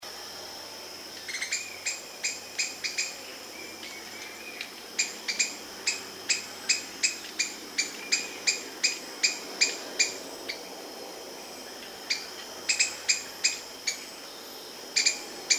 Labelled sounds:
Helmeted Pygmy Tyrant (Lophotriccus galeatus)
- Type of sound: call
- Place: São Gabriel da Cachoeira, Amazonas, Brazil
- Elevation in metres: 70
- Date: 1998-12-20 06:30